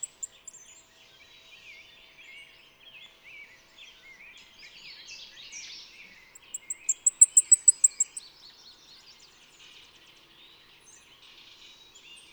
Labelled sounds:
Blackpoll Warbler (Setophaga striata)